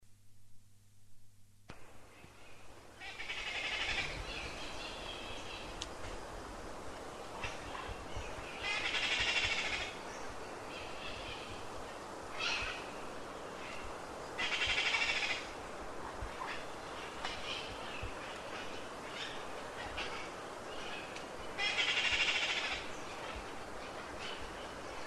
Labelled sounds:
Mitred Parakeet (Psittacara mitratus)
- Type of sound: call
- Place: Gocta, near Chachapoyas, Amazonas, Peru
- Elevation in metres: 1600
- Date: 2006-05-26 10:30